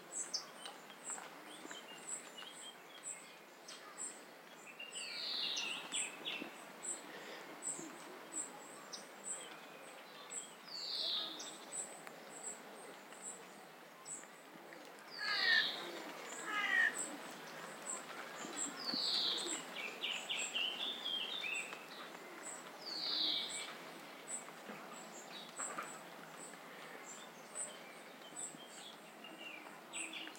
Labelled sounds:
Spotted Flycatcher (Muscicapa striata)
- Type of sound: call